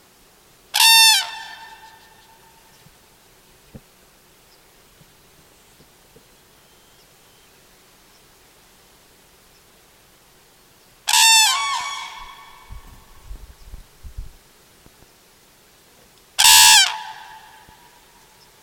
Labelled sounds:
Common Crane (Grus grus)
- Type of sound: call